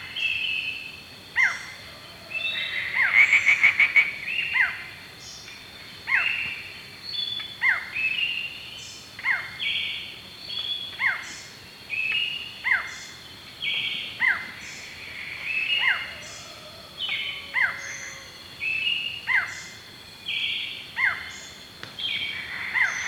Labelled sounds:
Barred Forest Falcon (Micrastur ruficollis)
- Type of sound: song